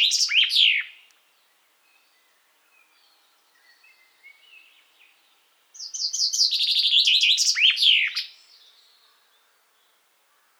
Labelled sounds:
Common Chaffinch (Fringilla coelebs)
- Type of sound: song